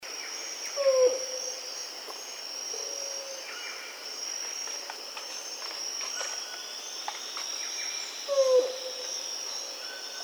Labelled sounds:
Zigzag Heron (Zebrilus undulatus)
- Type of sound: song
- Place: Tapanahoni River N of Palumeu, Suriname
- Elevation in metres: 170
- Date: 2011-03-13 08:30
- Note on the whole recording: Response to playback from an bird about 2-4m over water in inundated vegetation along river edge